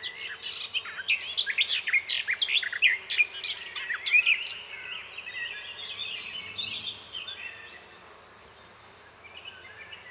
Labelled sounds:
Garden Warbler (Sylvia borin)
- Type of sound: song